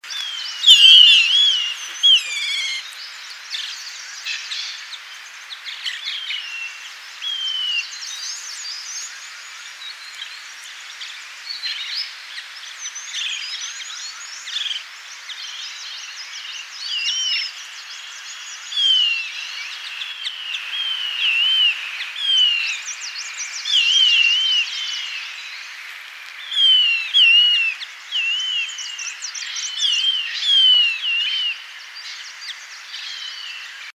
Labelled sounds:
White-throated Laughingthrush (Pterorhinus albogularis)
- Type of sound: song
- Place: Foping Nature Reserve, Qinling Mountains, Shaanxi, China
- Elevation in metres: 1400
- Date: 2009-04-15